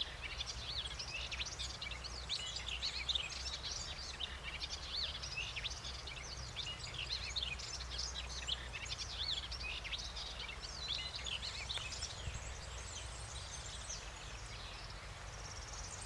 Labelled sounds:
Melodious Warbler (Hippolais polyglotta)
- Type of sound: song